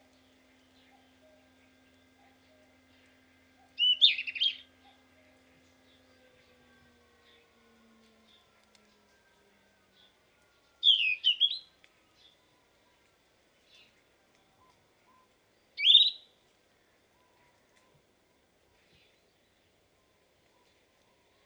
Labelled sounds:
Yellow-rumped Flycatcher (Ficedula zanthopygia)
- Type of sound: song